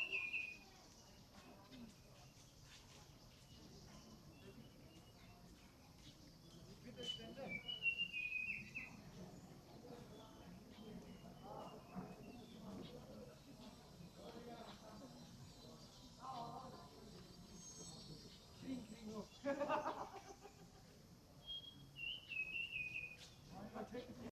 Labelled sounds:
Pale Blue Flycatcher (Cyornis unicolor)
- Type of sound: song